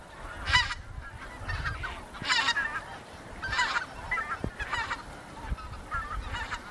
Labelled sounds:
Greater White-fronted Goose (Anser albifrons)
- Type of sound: call
- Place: Hongseong-gun, Chungcheongnam-do, South Korea
- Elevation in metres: 0
- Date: 2014-10-19 13:30
- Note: flyover